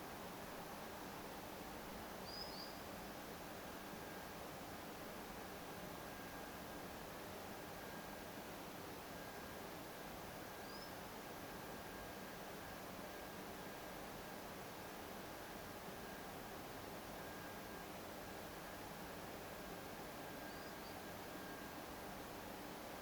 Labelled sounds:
Common Sandpiper (Actitis hypoleucos)
- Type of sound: nocturnal flight call
- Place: Burjassot, Valencia, Spain
- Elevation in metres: 40
- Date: 2020-04-26 05:00